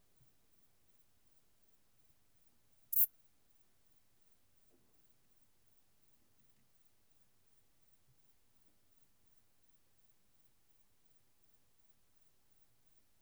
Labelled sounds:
Ephippiger diurnus
- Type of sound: calling song